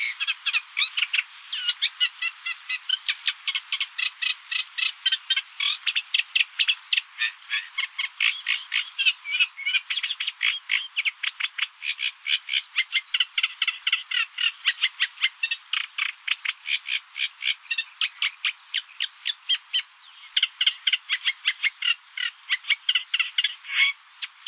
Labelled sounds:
Eurasian Reed Warbler (Acrocephalus scirpaceus)
- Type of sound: song